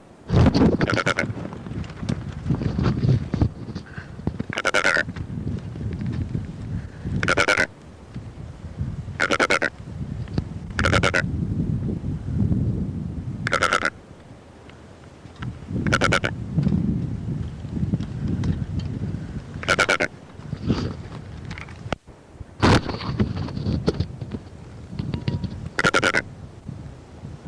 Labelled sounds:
Secretarybird (Sagittarius serpentarius)